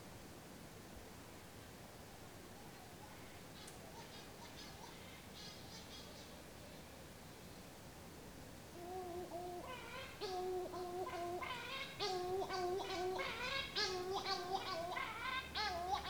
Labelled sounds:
Cory's Shearwater (Calonectris borealis)
- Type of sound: song
- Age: adult
- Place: Terceira Island (near Raminho), Açores, Portugal
- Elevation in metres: 130
- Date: 2022-07-10 23:30